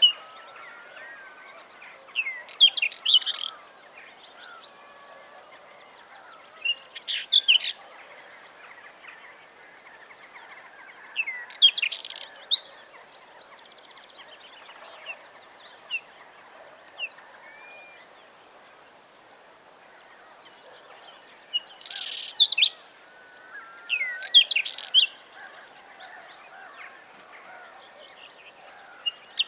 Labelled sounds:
Whinchat (Saxicola rubetra)
- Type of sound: song